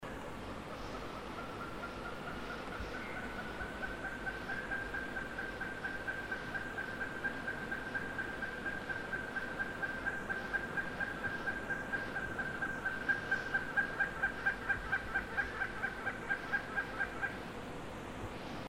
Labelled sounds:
Grey-headed Kite (Leptodon cayanensis)
- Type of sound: call
- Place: Fazenda caetes, nr Vargem Alta, Esperito Santo, Brazil
- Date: 2006-10-07 10:00